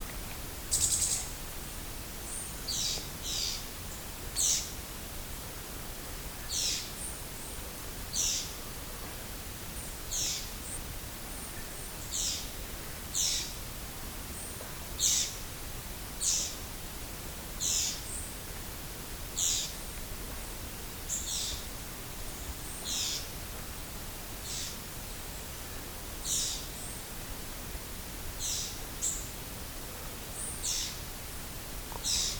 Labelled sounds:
Star-throated Antwren (Rhopias gularis)
- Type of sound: call
- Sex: female, male
- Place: Reserva Biológica do Aguaí, Nova Veneza, Santa Catarina, Brazil
- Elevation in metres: 320
- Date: 2013-06-26 08:30